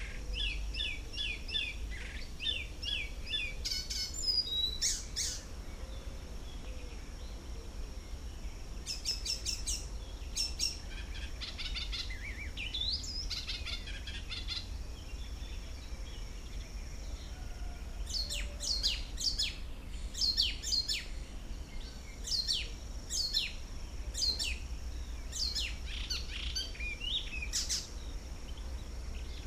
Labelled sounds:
Icterine Warbler (Hippolais icterina)
- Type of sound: song